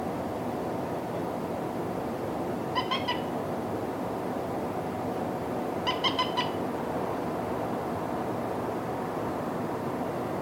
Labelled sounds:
Common Moorhen (Gallinula chloropus)
- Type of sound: nocturnal flight call
- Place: Saint-Ouen, commune française de la Seine-Saint-Denis, France
- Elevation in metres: 40
- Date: 2022-02-09 04:00
- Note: dommage il semble qu'il y ait un peu d’écho